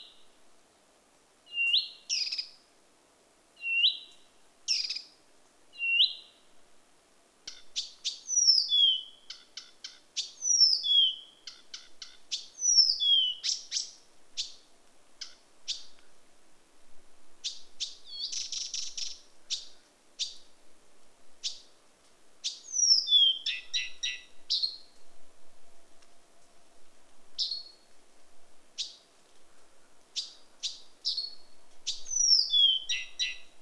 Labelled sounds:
Blyth's Reed Warbler (Acrocephalus dumetorum)